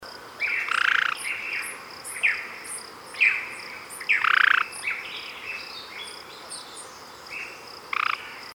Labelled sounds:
Highland Elaenia (Elaenia obscura)
- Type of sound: ST3 trill
- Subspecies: sordida
- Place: Reserva Volta Velha, Itapoá, SC, Brazil
- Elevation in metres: 0
- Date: 2002-08-29 07:58
- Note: Low restinga scrub - same bird as in XC205142